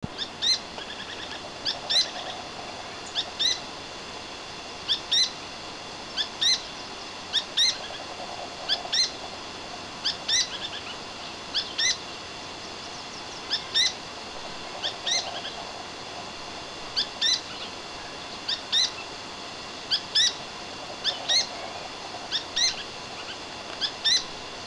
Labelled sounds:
Azara's Spinetail (Synallaxis azarae)
- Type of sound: song
- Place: Lucmapampa - Santa Teresa (Cusco), Peru
- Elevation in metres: 2000
- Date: 2008-09-02 14:00